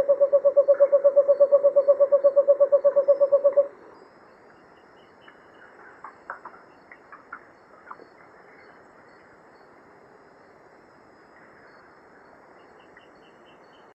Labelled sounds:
Tawny-bellied Screech Owl (Megascops watsonii)
- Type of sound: song